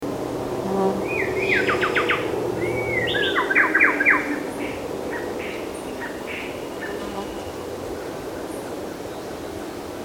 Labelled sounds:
Coraya Wren (Pheugopedius coraya)
- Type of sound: song
- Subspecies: cantator
- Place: Parauapebas, Para, Brazil
- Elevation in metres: 440
- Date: 2020-03-11 06:30